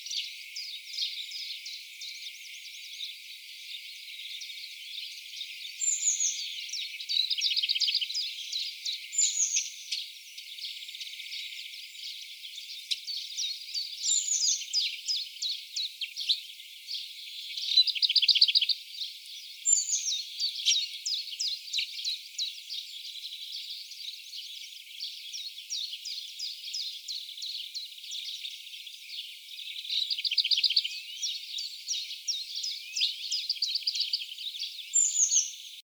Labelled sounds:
Eurasian Blue Tit (Cyanistes caeruleus)
- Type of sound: song